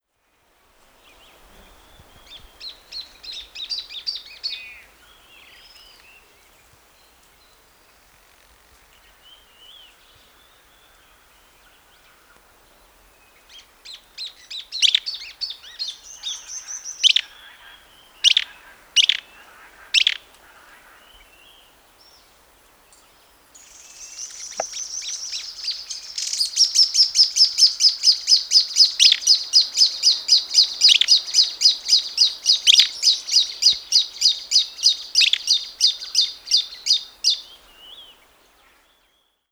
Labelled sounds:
Little Thornbird (Phacellodomus sibilatrix)
- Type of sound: song
- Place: Taco Pozo, Chaco, Argentina
- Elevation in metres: 220
- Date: 2017-11-15 07:40
- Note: A pair duetting. Chaco bush with large trees